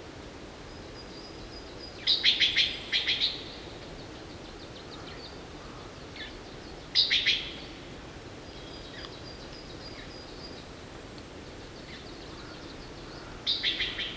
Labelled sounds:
Yellow-billed Blue Magpie (Urocissa flavirostris)
- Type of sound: call